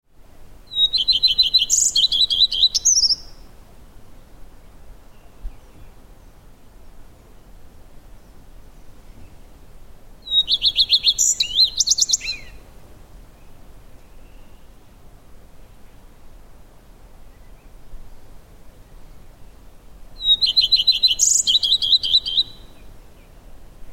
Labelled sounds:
Common Redstart (Phoenicurus phoenicurus)
- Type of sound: song
- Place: Hotelli Kuusamon Portti, Kajaanintie 151, 93999 Kuusamo, Finland
- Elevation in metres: 214
- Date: 2011-06-04 00:38